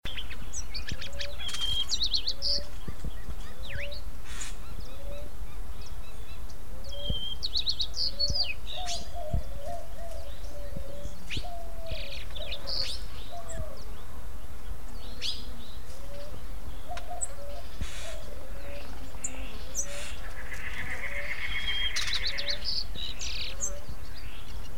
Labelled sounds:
White-crowned Sparrow (Zonotrichia leucophrys)
- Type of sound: song
- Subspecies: oriantha
- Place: Rio La Purisima above San Isidro, Baja Sur, Mexico
- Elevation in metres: 100
- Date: 2007-03-16 10:20
- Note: wintering birds